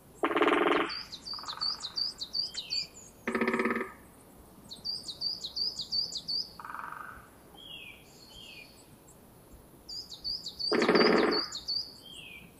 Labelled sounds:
Great Spotted Woodpecker (Dendrocopos major)
- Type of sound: drumming